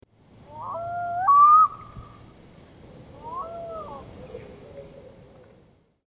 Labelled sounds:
Black-throated Loon (Gavia arctica)
- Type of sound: call
- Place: Norway Sandvika, Stange, Norway
- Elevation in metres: 120
- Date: 2013-05-23 21:30